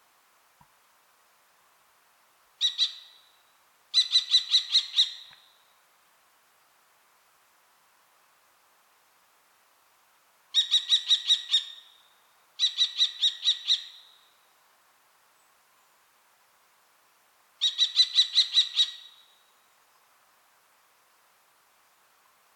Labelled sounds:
Common Kestrel (Falco tinnunculus)
- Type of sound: alarm call